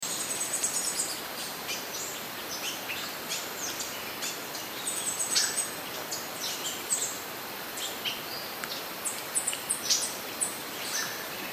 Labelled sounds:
Rufous-headed Tanager (Hemithraupis ruficapilla)
- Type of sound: call, song
- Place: Viçosa, Minas Gerais, Brazil
- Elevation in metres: 800
- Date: 2013-05-31 09:30